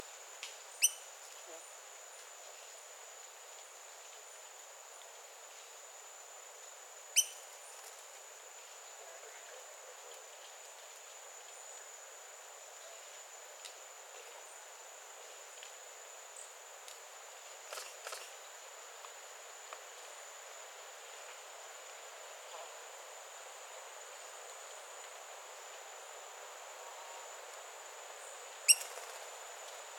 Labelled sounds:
Pink-throated Becard (Pachyramphus minor)
- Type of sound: call
- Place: road to the Rio Cuyuni east of Tumeremo, Bolivar, Venezuela
- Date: 2006-12-30 11:45
- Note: Foraging male. Camera shutter noise at 0:18